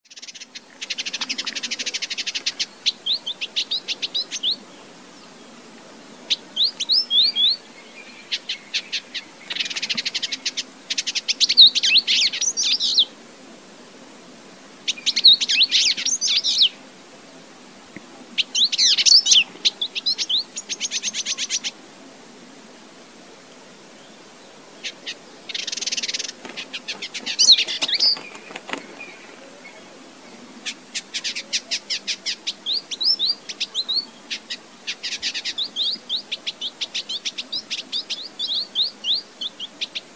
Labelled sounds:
Village Indigobird (Vidua chalybeata)
- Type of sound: song
- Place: Bushwillow Estate, Vaalkop Dam Nature Reserve, near Beestekraal, North West, South Africa
- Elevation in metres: 1000
- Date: 2015-12-30 12:00
- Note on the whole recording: Includes mimicry of host Red-billed Firefinch. Flapping sound is male making short, hovering flights in front of female in between singing bouts